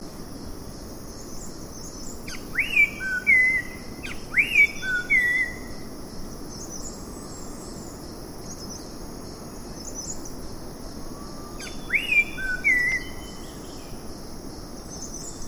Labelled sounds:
Grey-sided Laughingthrush (Pterorhinus caerulatus)
- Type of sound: call
- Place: Yongkala, Bhutan
- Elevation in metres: 1600
- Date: 2016-03-17 09:00